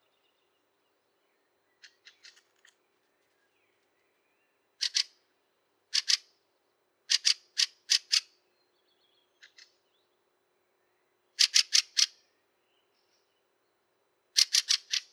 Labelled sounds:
Fieldfare (Turdus pilaris)
- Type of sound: call